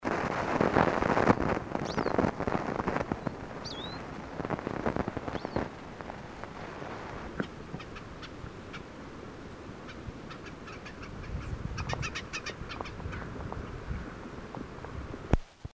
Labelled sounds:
Andean Siskin (Spinus spinescens)
- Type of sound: flight call
- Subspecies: nigricauda
- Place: Carchi: eastern Páramo El Angel, Ecuador
- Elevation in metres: 3400
- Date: 1990-11-16